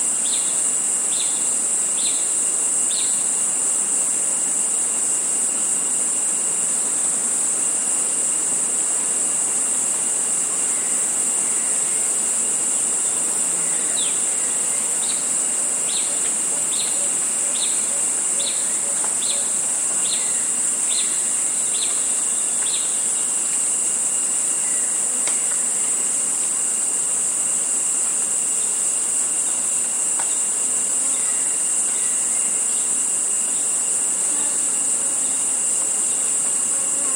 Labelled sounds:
Least Honeyguide (Indicator exilis)
- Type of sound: song